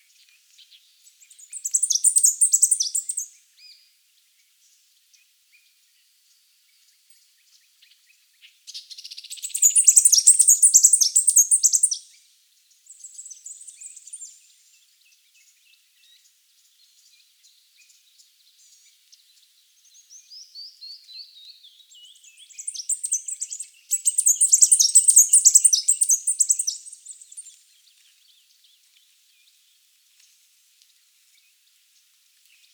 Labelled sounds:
Cinnamon-tailed Sparrow (Peucaea sumichrasti)
- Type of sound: song
- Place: Guiengola ruins, NW of Tehuantepec, Oaxaca, Mexico
- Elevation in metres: 70
- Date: 2012-02-24 7:30